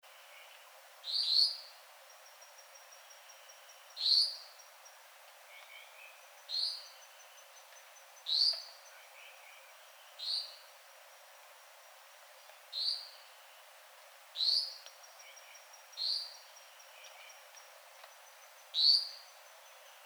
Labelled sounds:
Yellow-olive Flatbill (Tolmomyias sulphurescens)
- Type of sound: song
- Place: Reserva Ecológica dos Petroleiros, Tinguá, Nova Iguaçu, RJ, Brazil
- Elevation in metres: 110
- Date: 2016-05-17 12:00